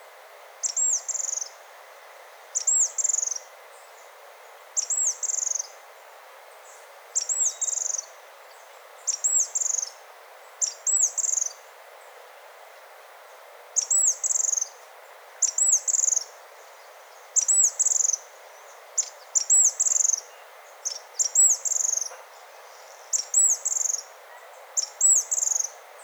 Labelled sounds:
Ashy-headed Tyrannulet (Phyllomyias cinereiceps)
- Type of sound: song
- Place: San Carlos District (near Cocachimba), Bongará Province, Amazonas, Peru
- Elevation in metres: 1700
- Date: 2023-10-28 10:00